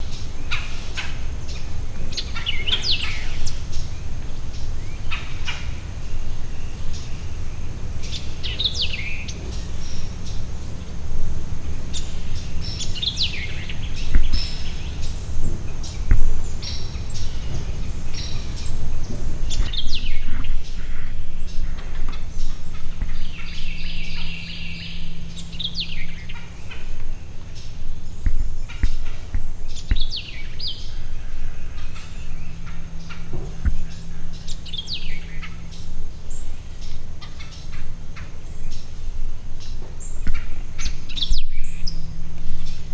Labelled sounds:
White-eyed Vireo (Vireo griseus)
- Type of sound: song
- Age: adult
- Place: Audubon Corkscrew Swamp sanctuary, Naples, Collier County, Florida, United States
- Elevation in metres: 10
- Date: 2021-12-28 10:30
- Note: Seen briefly in thick foliage. Bird was about 10 feet away from boardwalk. Normalized amplitude of the first 20 seconds of recording (before I localized the bird). Background species' voices reduce quality